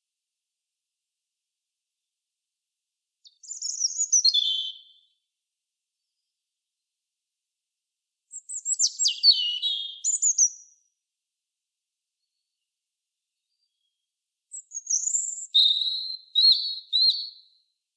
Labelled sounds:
European Robin (Erithacus rubecula)
- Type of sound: song